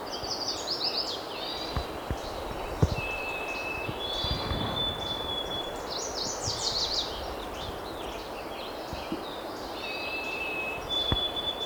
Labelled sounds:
White-throated Sparrow (Zonotrichia albicollis)
- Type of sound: song